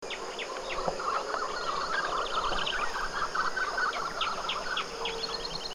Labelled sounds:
Greater Ani (Crotophaga major)
- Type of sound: song
- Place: Porto Seguro, Bahia, Brazil
- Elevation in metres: 80
- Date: 2017-05-16 07:00
- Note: FCF2105 - Fonoteca Casa da Floresta